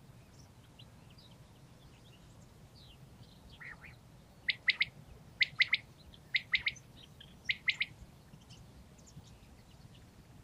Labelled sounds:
Common Quail (Coturnix coturnix)
- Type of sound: song